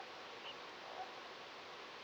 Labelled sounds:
Little Ringed Plover (Charadrius dubius)
- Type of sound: flight call, nocturnal flight call
- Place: Hov, Uppsala, Uppsala län, Sweden
- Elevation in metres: 30
- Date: 2021-05-24 22:30